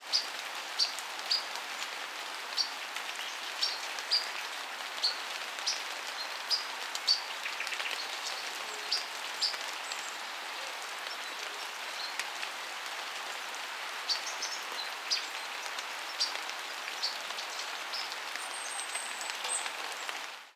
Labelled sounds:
European Pied Flycatcher (Ficedula hypoleuca)
- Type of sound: call
- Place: Gemeinde Schlins (near Schlins), Feldkirch, Vorarlberg, Austria
- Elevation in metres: 500
- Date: 2021-08-28 09:00
- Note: background noise is rain, in this region and this season characteristic migrating bird during rainy weather ("rainbird")